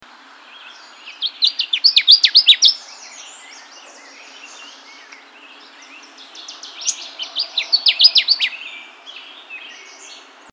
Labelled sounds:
Connecticut Warbler (Oporornis agilis)
- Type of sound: call, song
- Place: Elsen's HIll, DuPage County, Illinois, United States
- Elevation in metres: 240
- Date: 2017-05-21 07:37